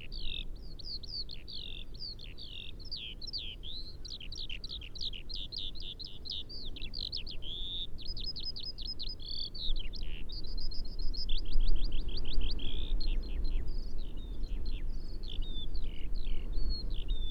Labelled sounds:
Eurasian Skylark (Alauda arvensis)
- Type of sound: song